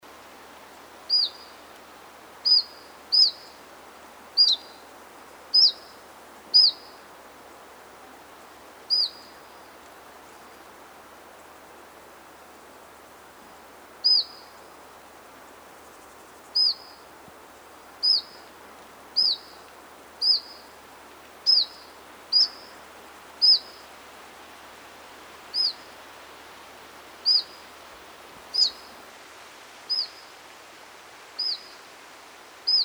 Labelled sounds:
Mountain Chiffchaff (Phylloscopus sindianus)
- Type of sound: call
- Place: Stepantsminda, Mtskheta-Mtianeti, Georgia
- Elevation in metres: 1700
- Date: 2014-09-23 15:00
- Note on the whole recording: Habitat: mountain coniferous forest near village Behaviour: bird moving in the trees